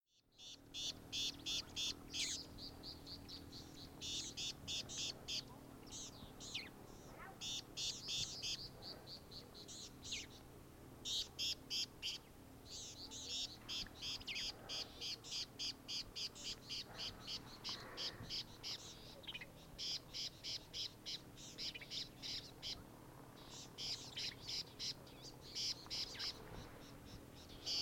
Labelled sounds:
Singing Cisticola (Cisticola cantans)
- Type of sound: alarm call
- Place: Mountain View Hotel, Lalibela, North Wello, Amhara, Ethiopia
- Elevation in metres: 2400
- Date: 2019-04-08 17:30
- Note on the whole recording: Scolding calls of two birds, given after song heard. Song featured in XC474466. Variable Sunbird erratically calling from 0:24